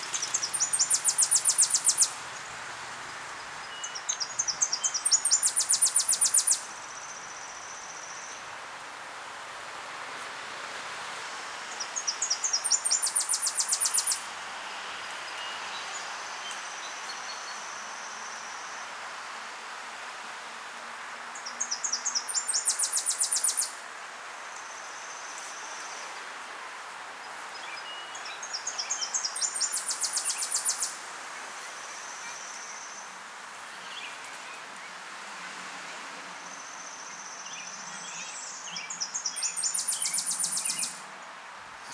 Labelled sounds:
Tennessee Warbler (Leiothlypis peregrina)
- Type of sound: song
- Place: Beechwood Blvd at Nicholson St (near Pittsburgh), Allegheny County, Pennsylvania, United States
- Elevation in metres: 340
- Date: 2019-05-11 11:17
- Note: A Tennessee Warbler calling from an oak at the entrance to the park, Beechwood Boulevard